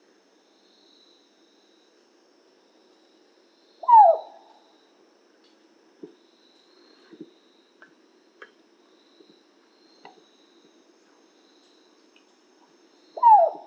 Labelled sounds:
Collared Scops Owl (Otus lettia)
- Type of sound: song
- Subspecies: erythrocampe
- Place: Pak Sha O, Sai Kung District, New Territories, Hong Kong, China
- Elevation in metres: 70
- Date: 2020-03-17 21:00
- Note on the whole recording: Evergreen broadleaf secondary forest. Normalised, 12dB LP 4kHz, 8dB NR, 24dB HP 300Hz